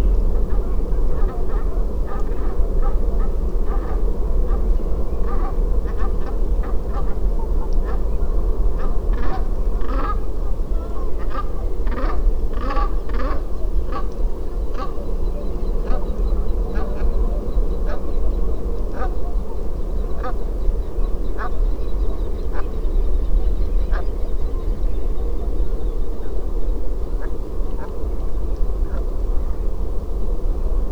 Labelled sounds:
Brant Goose (Branta bernicla)
- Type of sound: flight call
- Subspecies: hrota
- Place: Tacumshin Lake (East End), County Wexford, Ireland
- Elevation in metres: 0
- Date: 2023-02-06 00:00
- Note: Small flock passing over mike. Several clear typical calls